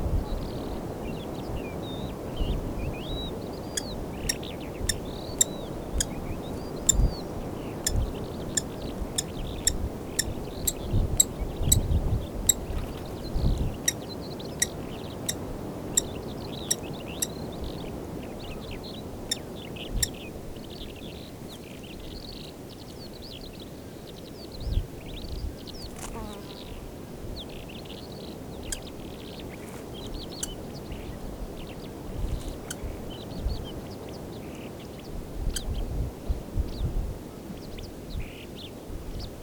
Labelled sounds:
Common Kestrel (Falco tinnunculus)